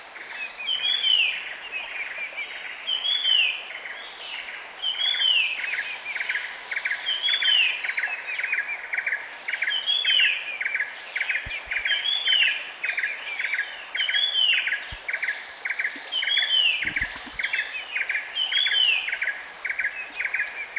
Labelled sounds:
Puff-throated Babbler (Pellorneum ruficeps)
- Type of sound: song
- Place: THL. Petchaburi, Kaeng Krachan NP., Baan Krang Campsite., Thailand
- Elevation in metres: 320
- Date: 2023-02-08 09:03